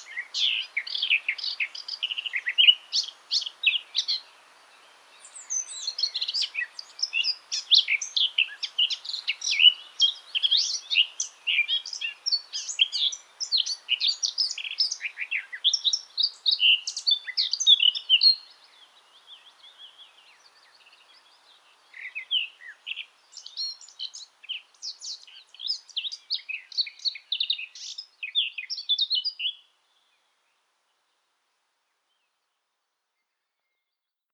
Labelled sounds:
Eurasian Blackcap (Sylvia atricapilla)
- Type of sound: song